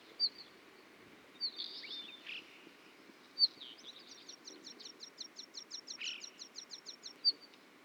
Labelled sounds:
Northern Wheatear (Oenanthe oenanthe)
- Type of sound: alarm call, call
- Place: Le Reposoir, Haute-Savoie, Auvergne-Rhône-Alpes, France
- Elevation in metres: 2100
- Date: 2020-06-08 7:00